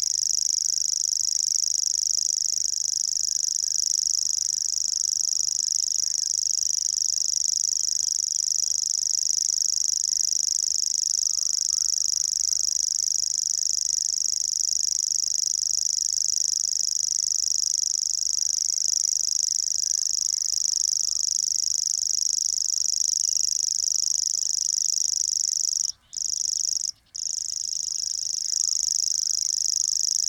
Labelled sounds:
Common Grasshopper Warbler (Locustella naevia)
- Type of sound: song